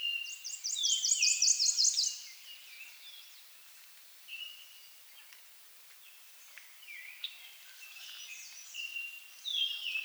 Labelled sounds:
Prothonotary Warbler (Protonotaria citrea)
- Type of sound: song